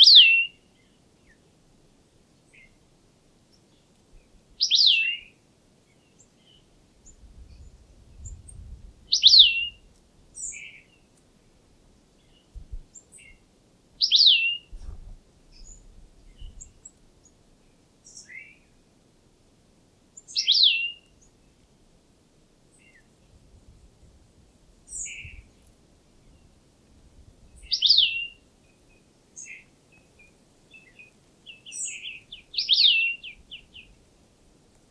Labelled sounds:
Cuban Vireo (Vireo gundlachii)
- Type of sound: song